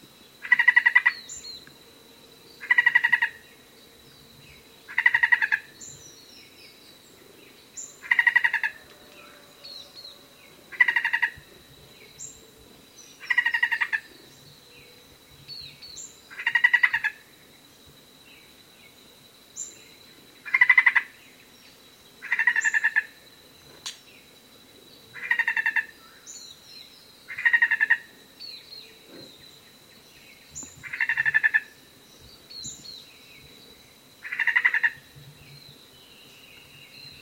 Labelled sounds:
Henna-hooded Foliage-gleaner (Clibanornis erythrocephalus)
- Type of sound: song
- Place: Quebrada Frejolillo - Piura, Peru
- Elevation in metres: 500
- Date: 2015-07-07 08:30